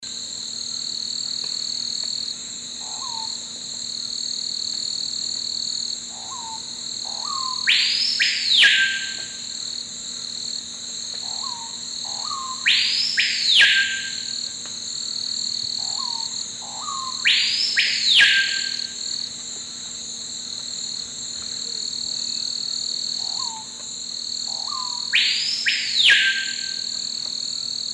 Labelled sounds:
Screaming Piha (Lipaugus vociferans)
- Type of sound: song
- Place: Pastaza: Churunalpi, 5 km N Canelos, Ecuador
- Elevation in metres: 600
- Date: 1996-09-14 08:45